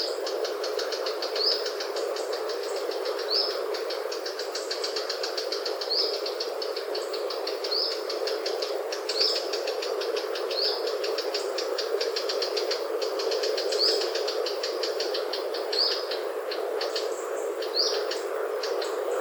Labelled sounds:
Common Chiffchaff (Phylloscopus collybita)
- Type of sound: call